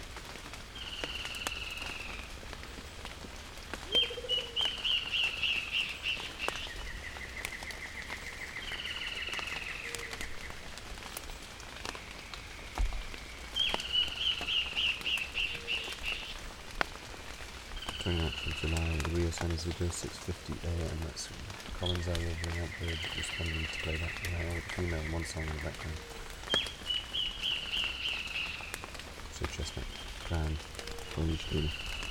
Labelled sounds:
Chestnut-crowned Foliage-gleaner (Automolus rufipileatus)
- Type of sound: song